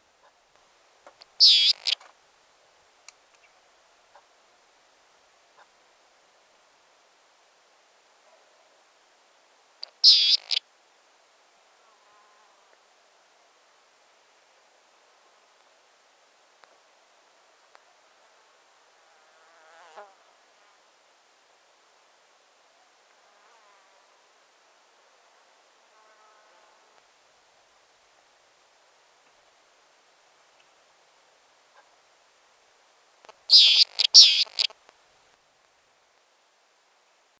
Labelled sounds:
Oriental Plover (Charadrius veredus)
- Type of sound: call